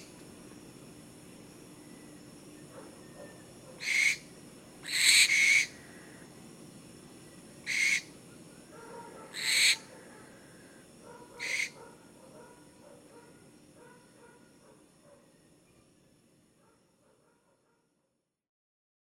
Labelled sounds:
American Barn Owl (Tyto furcata)